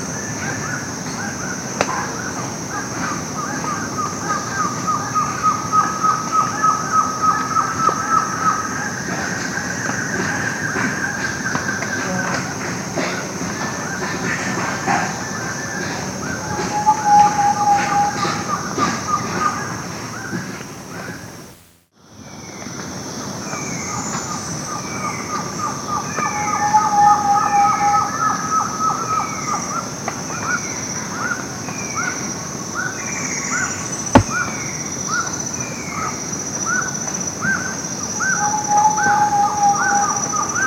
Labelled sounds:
Thrush-like Antpitta (Myrmothera campanisona)
- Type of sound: song